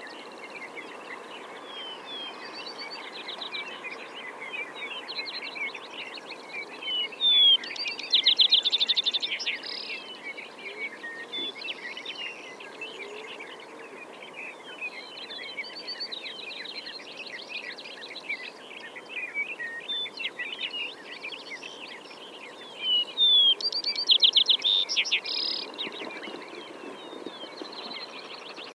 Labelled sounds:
Vesper Sparrow (Pooecetes gramineus)
- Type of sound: song